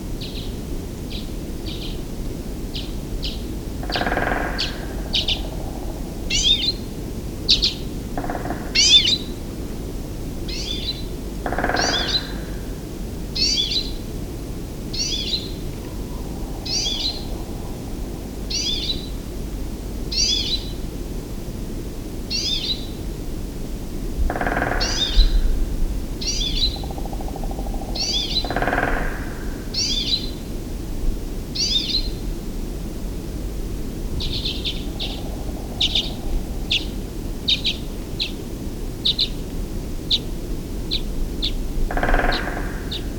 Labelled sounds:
Common Redpoll (Acanthis flammea)
- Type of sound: flight call, song
- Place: Brottkärrstugan, Fulufjällets nationalpark, Älvdalen, Dalarnas län, Sweden
- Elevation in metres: 750
- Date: 2021-03-08 09:16